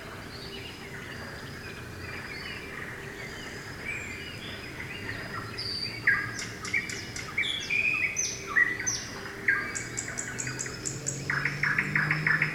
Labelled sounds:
Thrush Nightingale (Luscinia luscinia)
- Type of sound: song